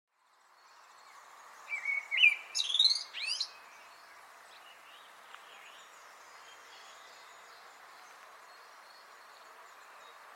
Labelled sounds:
Common Blackbird (Turdus merula)
- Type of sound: song
- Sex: male
- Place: Parque Da Ponte (near Braga), Braga, Braga, Portugal
- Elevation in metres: 170
- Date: 2022-05-12 11:13